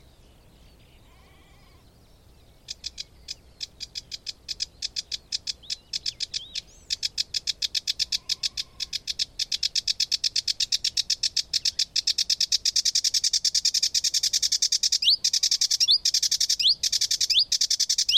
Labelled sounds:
Sedge Warbler (Acrocephalus schoenobaenus)
- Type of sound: song
- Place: Inishbofin, County Galway, Ireland
- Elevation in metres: 30
- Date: 2017-05-06 07:00
- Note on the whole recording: A short clip from an almost unbroken broadcast that lasted an hour! The versatility of Sedge Warbler's vocabulary is staggering